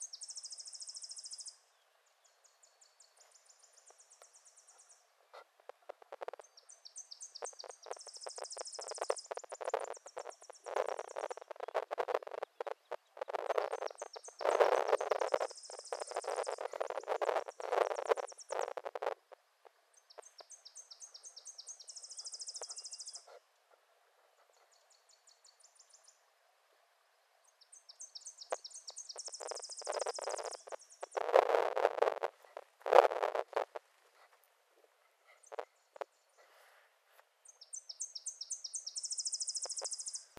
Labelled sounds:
Tennessee Warbler (Leiothlypis peregrina)
- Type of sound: song